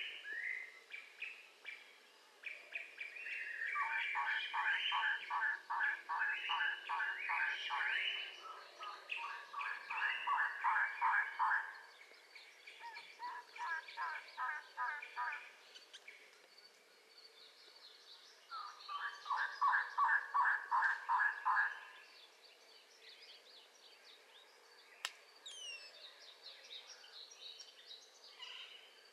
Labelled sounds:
Elegant Trogon (Trogon elegans)
- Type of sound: song